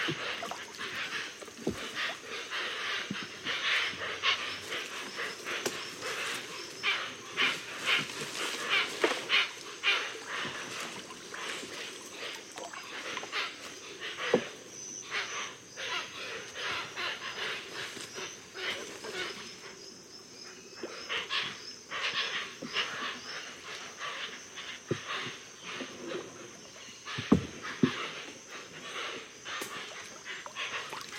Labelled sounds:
Hoatzin (Opisthocomus hoazin)
- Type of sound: call
- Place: R’o Yanayacu area near Muyuna lodge, Loreto, Peru
- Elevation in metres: 90
- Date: 2015-05-26 08:00